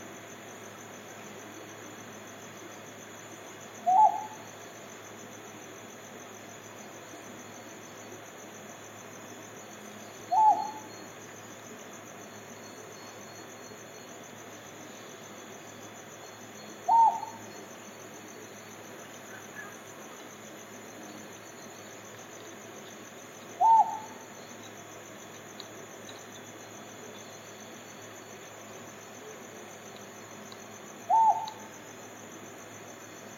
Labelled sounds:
Pemba Scops Owl (Otus pembaensis)
- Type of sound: song